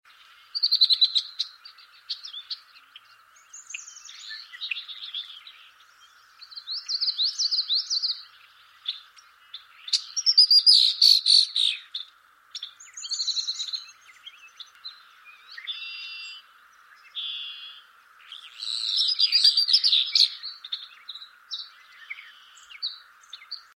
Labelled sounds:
Red-winged Blackbird (Agelaius phoeniceus)
- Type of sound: call
- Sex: female
- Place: Palmyra, NJ, United States
- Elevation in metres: 0
- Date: 2007-05-03 07:30